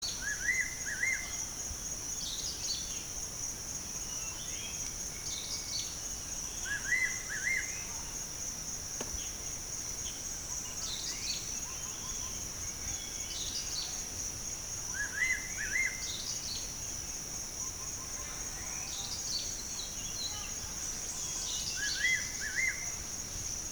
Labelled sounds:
Fairy Pitta (Pitta nympha)
- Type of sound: song
- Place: Maple Lake, Huben Village, Douliu City, Yunlin County, Taiwan
- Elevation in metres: 216
- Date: 2011-05-10 06:20